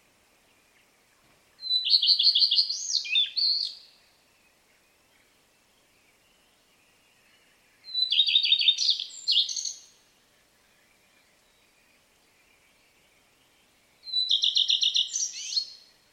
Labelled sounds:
Common Redstart (Phoenicurus phoenicurus)
- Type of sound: song